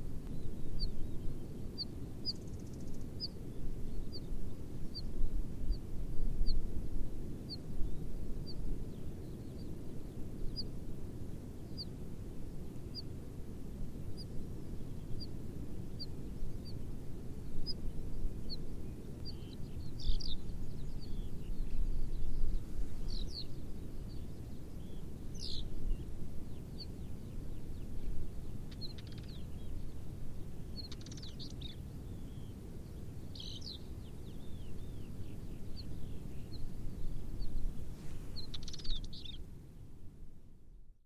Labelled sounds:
Northern Wheatear (Oenanthe oenanthe)
- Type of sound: call